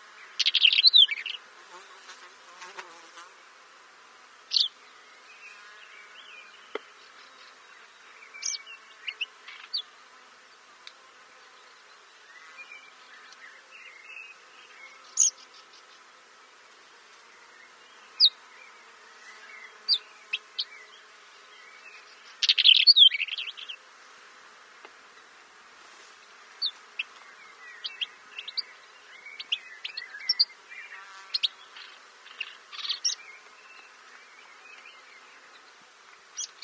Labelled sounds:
Western Black-eared Wheatear (Oenanthe hispanica)
- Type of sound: song